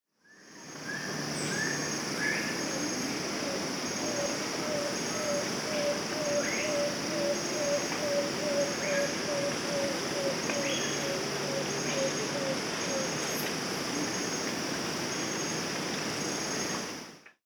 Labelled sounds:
Beautiful Fruit Dove (Ptilinopus pulchellus)
- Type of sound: song
- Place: Kota Waisai, Kabupaten Raja Ampat, Papua Barat, Indonesia
- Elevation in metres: 30
- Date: 2019-08-27 07:30